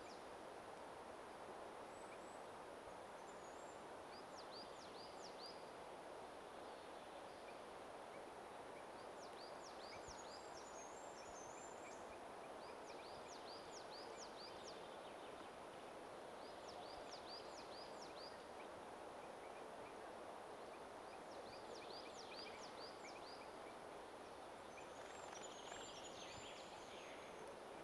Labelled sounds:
Eurasian Bullfinch (Pyrrhula pyrrhula)